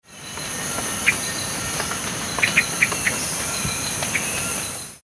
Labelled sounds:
White-breasted Wood Wren (Henicorhina leucosticta)
- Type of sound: alarm
- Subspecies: inornata
- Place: Esmeraldas: right bank Rio Santiago, above Estero Pote 7 km E Playa de Oro, Ecuador
- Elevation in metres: 150
- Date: 1999-10-18